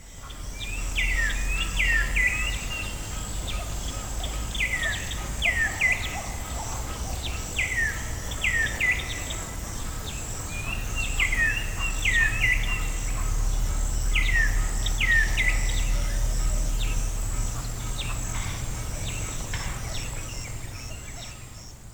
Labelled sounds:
African Emerald Cuckoo (Chrysococcyx cupreus)
- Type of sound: song
- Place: Botanical Gardens Entebbe, Wakisso District, Uganda
- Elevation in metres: 1100
- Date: 2013-06-09 09:00